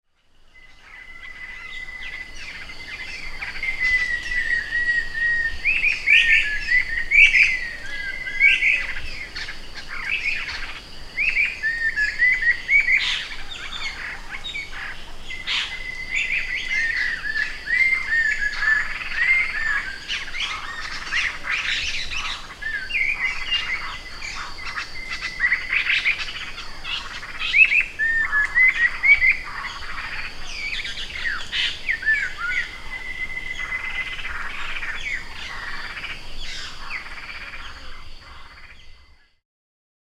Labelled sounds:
Lesser Necklaced Laughingthrush (Garrulax monileger)
- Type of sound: song
- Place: Tam Dao, Vietnam
- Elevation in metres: 800